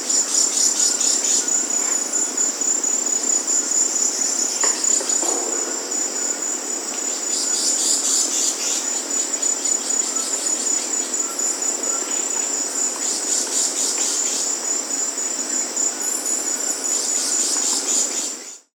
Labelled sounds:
Rufous-backed Stipplethroat (Epinecrophylla haematonota)